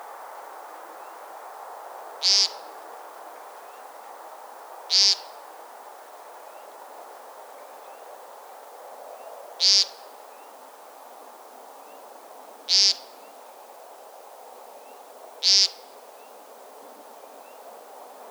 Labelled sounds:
American Woodcock (Scolopax minor)
- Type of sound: call